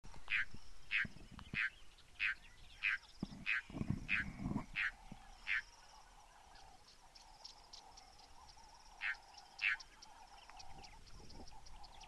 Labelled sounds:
Chinspot Batis (Batis molitor)
- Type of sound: call
- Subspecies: puella
- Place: northeast of Lk Mburo NP, Uganda
- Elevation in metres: 1295
- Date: 2015-09-11 18:03
- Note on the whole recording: First a male calling (deep "onk-onk"), then female joins ("wheek"), and male flies away